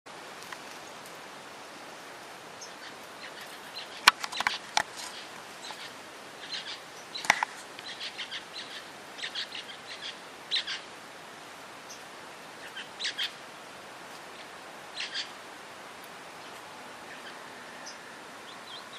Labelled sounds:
Scaly-headed Parrot (Pionus maximiliani)
- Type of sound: song
- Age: adult
- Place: Boa Nova, Bahia, Brazil
- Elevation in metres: 650
- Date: 2011-07-30 07:00
- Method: field recording, in the hand